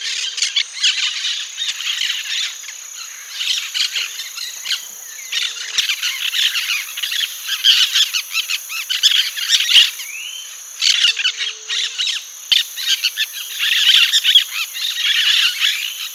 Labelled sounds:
Orange-fronted Parakeet (Eupsittula canicularis)
- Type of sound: call